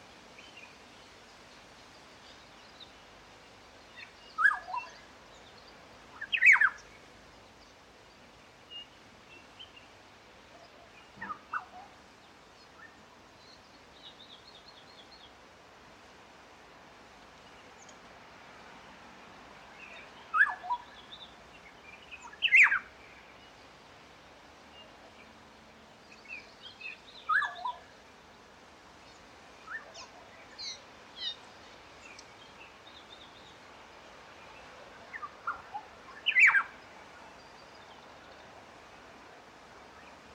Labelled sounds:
Black-headed Oriole (Oriolus larvatus)
- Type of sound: song